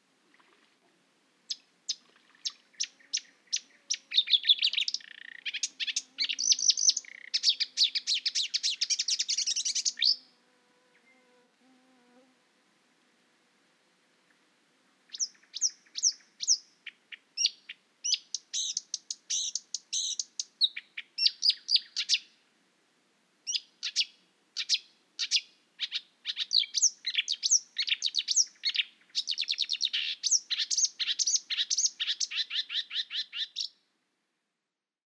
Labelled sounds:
Marsh Warbler (Acrocephalus palustris)
- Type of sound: song